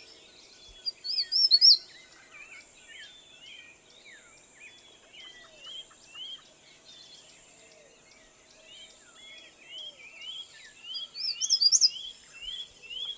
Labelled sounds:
Isthmian Wren (Cantorchilus elutus)
- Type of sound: song